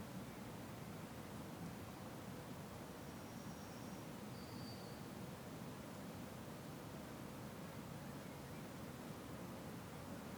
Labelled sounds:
Yellowhammer (Emberiza citrinella)